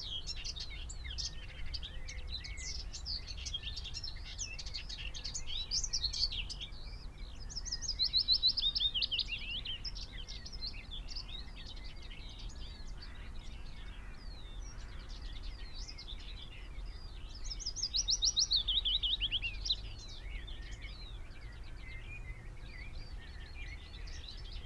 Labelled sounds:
Willow Warbler (Phylloscopus trochilus)
- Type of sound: song